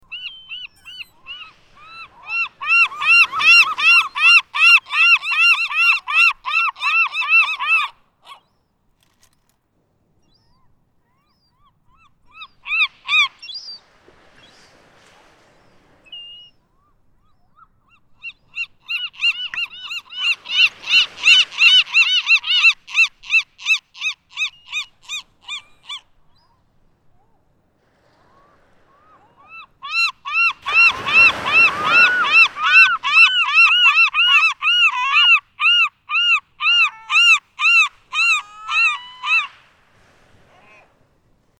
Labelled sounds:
Western Gull (Larus occidentalis)
- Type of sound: call
- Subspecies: occidentalis
- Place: Westhaven State Park, Grays Harbor Co., Washington, United States
- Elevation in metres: 0
- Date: 2012-09-09 09:45
- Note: natural vocalizations; long calls from two different adult birds that were phenotypically pure Western Gulls, in a flock made up of California Gull, Glaucous-winged Gull, and various hybrids. While giving the long call the birds would stretch their necks out in a horizontal position